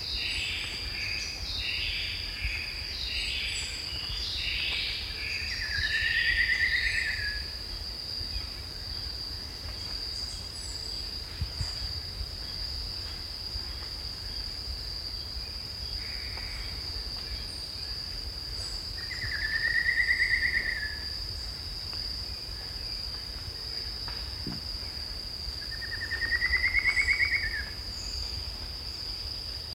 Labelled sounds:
Rusty-breasted Antpitta (Grallaricula ferrugineipectus)
- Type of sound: song